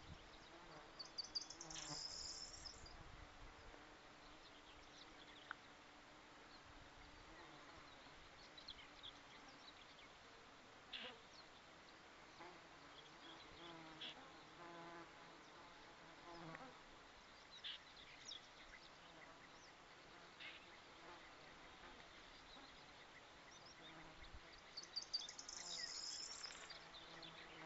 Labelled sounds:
Corn Bunting (Emberiza calandra)
- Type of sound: song